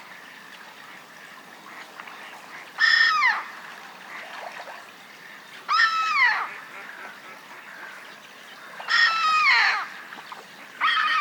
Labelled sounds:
Black-headed Gull (Chroicocephalus ridibundus)
- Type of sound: flight call